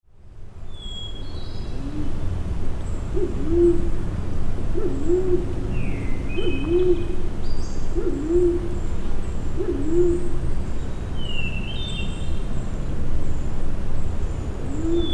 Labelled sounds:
Band-tailed Pigeon (Patagioenas fasciata)
- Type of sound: song
- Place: Heritage Grove Trail, Sam McDonald County Park, California, United States
- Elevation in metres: 220
- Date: 2014-07-08 12:00
- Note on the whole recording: A Band-Tailed Pigeon, with a Hermit Thrush in the background, recorded on the Heritage Grove Trail in Sam McDonald County Park. The recording was made with the AT BP4025 mic (appdoximately an X-Y mic), hand-held in a shockmount. The birds were recorded at a distance in the trees. The clip has been cropped and edited to remove some traffic noise, and to boost the level